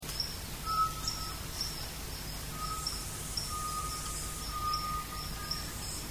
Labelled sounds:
Solitary Tinamou (Tinamus solitarius)
- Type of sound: song
- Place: Parque do Zizo, Sao Paulo State, Brazil
- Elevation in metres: 630
- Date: 2005-11-19 18:10
- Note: full song (short song is single fluting note)